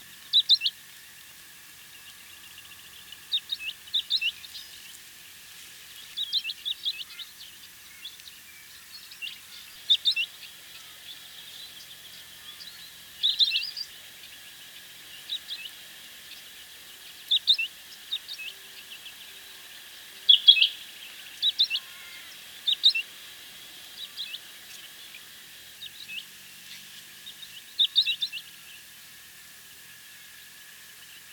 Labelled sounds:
Stubble Quail (Coturnix pectoralis)
- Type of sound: call
- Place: Richmond, New South Wales, Australia
- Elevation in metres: 10
- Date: 2017-10-27 14:00
- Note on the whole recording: Several birds calling. One bird partially seen